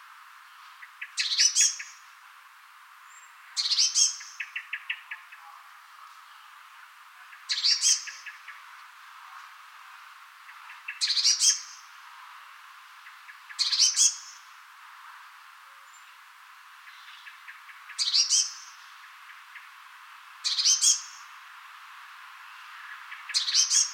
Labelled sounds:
Eurasian Blue Tit (Cyanistes caeruleus)
- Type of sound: call